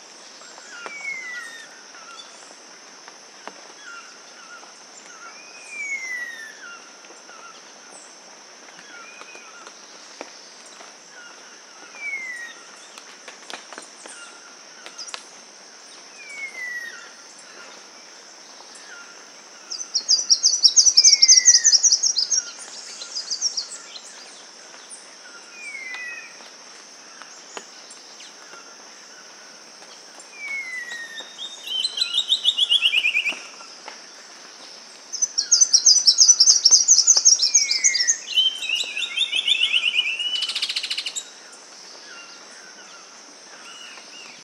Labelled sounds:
Black-winged Saltator (Saltator atripennis)